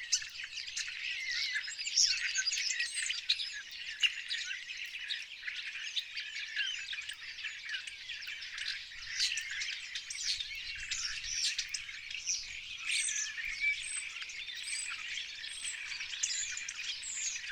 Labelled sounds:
Common Starling (Sturnus vulgaris)